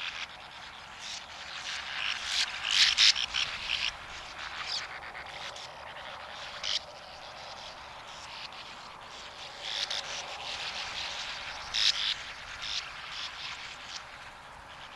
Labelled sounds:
Sand Martin (Riparia riparia)